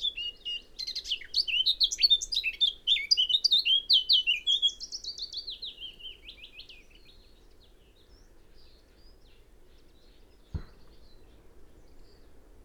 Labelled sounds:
Willow Warbler (Phylloscopus trochilus)
- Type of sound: song